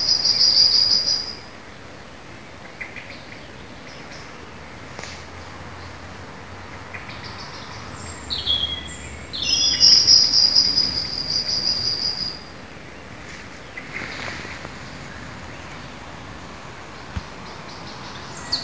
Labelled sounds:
European Robin (Erithacus rubecula)
- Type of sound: aberrant song